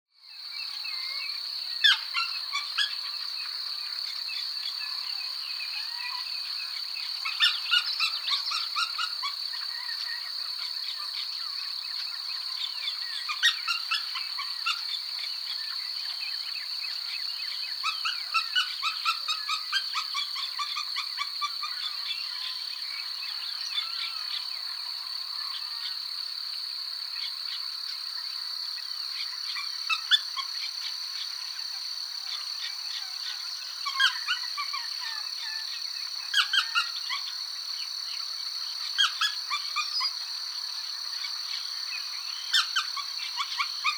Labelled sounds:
Sora (Porzana carolina)
- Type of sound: call
- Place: Orlando Wetlands, Christmas, Orange County, Florida, United States
- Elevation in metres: 0
- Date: 2014-03-23 08:01